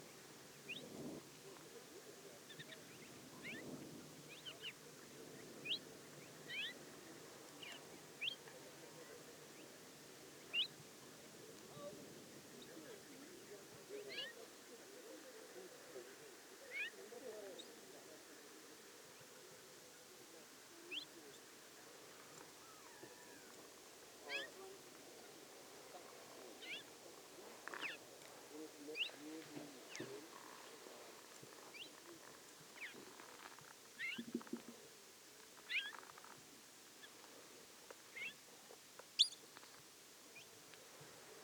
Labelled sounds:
Mongolian Finch (Bucanetes mongolicus)
- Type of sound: flight call
- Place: Tsagaan Burgaasanii Hüryee, Zereg, Khovd, Mongolia
- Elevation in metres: 1100
- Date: 2022-09-02 17:30